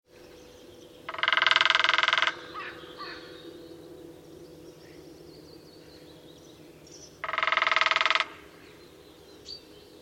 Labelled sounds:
Lesser Spotted Woodpecker (Dryobates minor)
- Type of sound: call, drumming
- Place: Hammarsudden, Brevik, Västergötland, Sweden
- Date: 2009-05-01